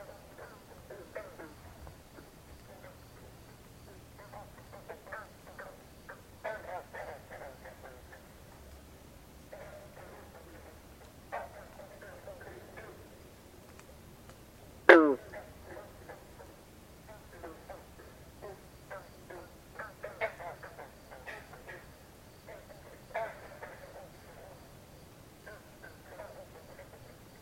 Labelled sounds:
Bronze Frog (Aquarana clamitans)
- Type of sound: advertisement call